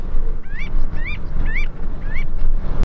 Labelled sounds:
Marbled Godwit (Limosa fedoa)
- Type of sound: call
- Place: Brady, Pondera County, Montana, United States
- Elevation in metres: 1100
- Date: 2016-04-22 19:27